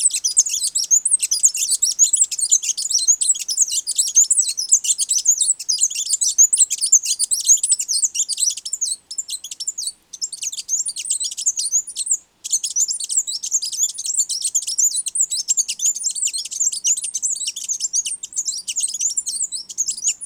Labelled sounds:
Pearly-breasted Conebill (Conirostrum margaritae)
- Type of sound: song